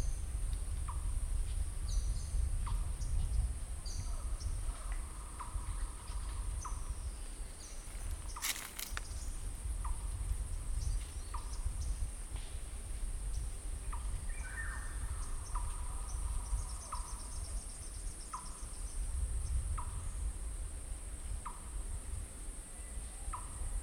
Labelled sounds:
Flame-fronted Barbet (Psilopogon armillaris)
- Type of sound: song